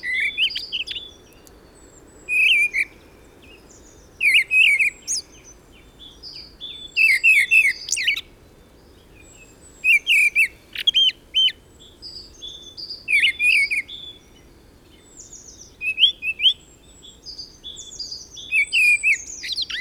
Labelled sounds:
Mistle Thrush (Turdus viscivorus)
- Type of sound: song